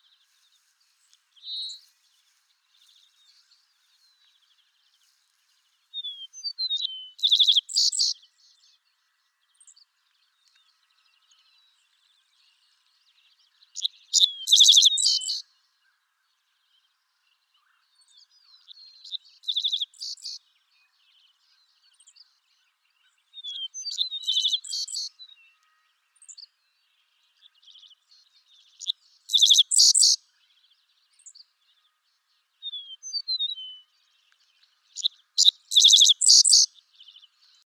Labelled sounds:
Dickcissel (Spiza americana)
- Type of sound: song